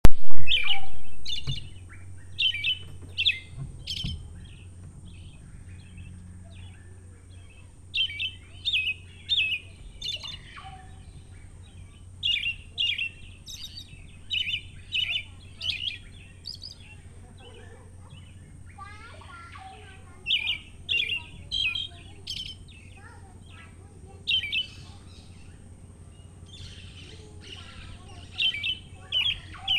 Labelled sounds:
Black-billed Thrush (Turdus ignobilis)
- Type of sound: song
- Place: Peru
- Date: 2008-11-06
- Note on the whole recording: track T1803